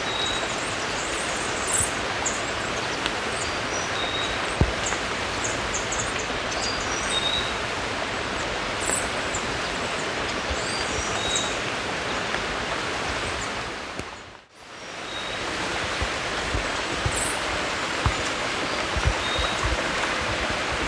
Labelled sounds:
Yellow-whiskered Bush Tanager (Chlorospingus parvirostris)
- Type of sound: call